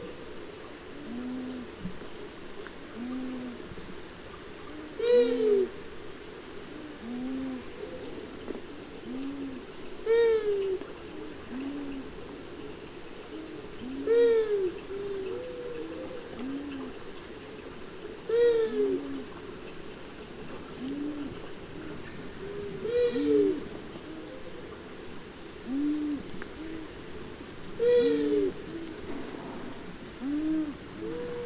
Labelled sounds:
Long-eared Owl (Asio otus)